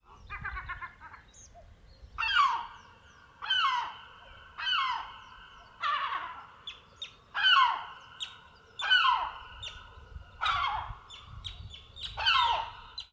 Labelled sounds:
European Herring Gull (Larus argentatus)
- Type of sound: call
- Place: Vithatten, Skellefteå, Västerbottens län, Sweden
- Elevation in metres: 320
- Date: 2019-05-20 06:00